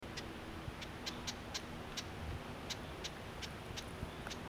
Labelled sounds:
Eastern Olivaceous Warbler (Iduna pallida)
- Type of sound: call
- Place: Hel, Powiat pucki, pomorskie, Poland
- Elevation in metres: 4
- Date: 2019-06-18 17:00